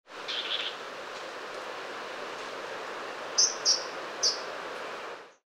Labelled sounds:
Rufous-bellied Tit (Melaniparus rufiventris)
- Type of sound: call
- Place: Mutinondo Wilderness area, Northern Province, Zambia
- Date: 2016-09-14 10:00